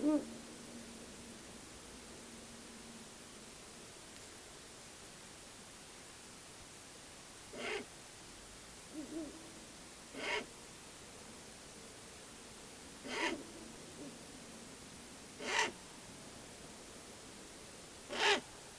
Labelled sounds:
Ural Owl (Strix uralensis)